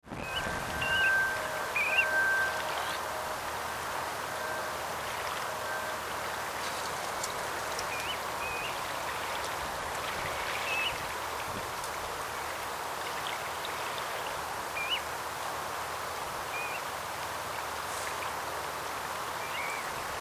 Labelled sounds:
Common Ringed Plover (Charadrius hiaticula)
- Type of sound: flight call
- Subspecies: hiaticula
- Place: Thames Path, Rainham, Essex, United Kingdom
- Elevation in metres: 1
- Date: 2009-01-08 16:30